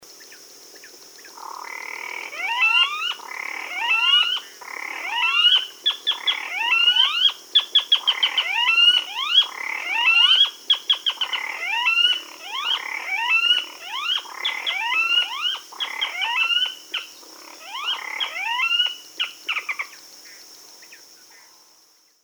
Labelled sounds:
Blackish Rail (Pardirallus nigricans)
- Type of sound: duet, song
- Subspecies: nigricans
- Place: Baía de Guaratuba, SC, Brazil
- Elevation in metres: 10
- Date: 2002-08-28 09:17
- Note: Reed bed, c.10 km inland from mouth of bay